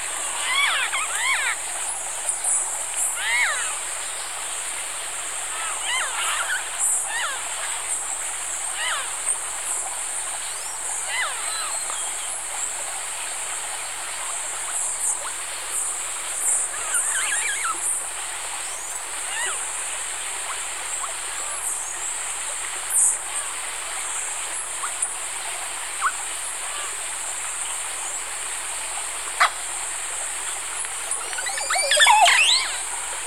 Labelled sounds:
Montezuma Oropendola (Psarocolius montezuma)
- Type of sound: call